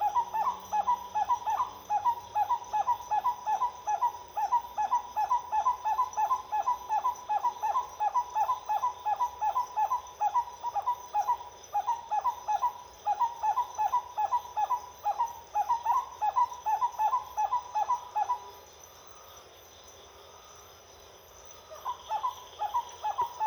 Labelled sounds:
Spot-winged Wood Quail (Odontophorus capueira)